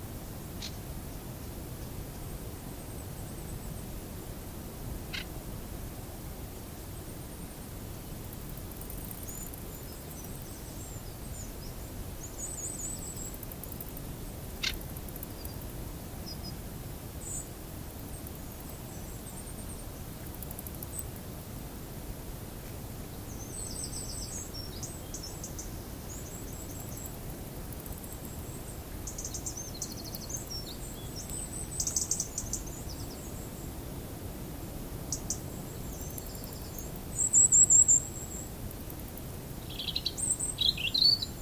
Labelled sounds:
Eurasian Reed Warbler (Acrocephalus scirpaceus)
- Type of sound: call